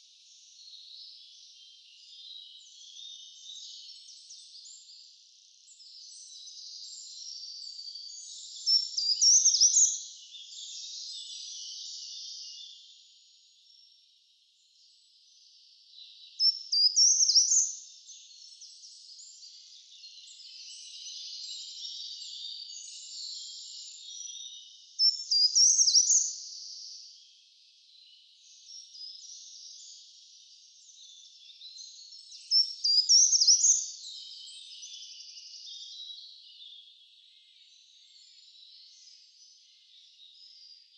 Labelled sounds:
Short-toed Treecreeper (Certhia brachydactyla)
- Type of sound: song